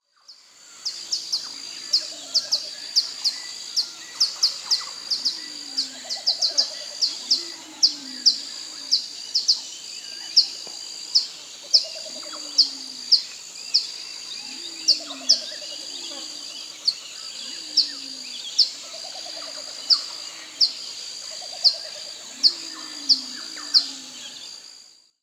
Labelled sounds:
Olive-backed Sunbird (Cinnyris jugularis)
- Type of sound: call
- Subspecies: frenatus
- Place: Sweetwater Lake, Lakefield NP, Queensland, Australia
- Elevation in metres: 20
- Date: 2018-09-02 07:00